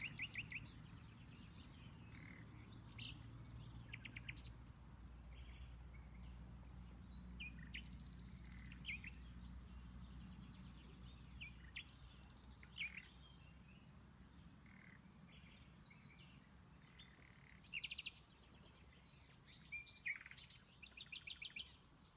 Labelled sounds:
Common Nightingale (Luscinia megarhynchos)
- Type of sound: song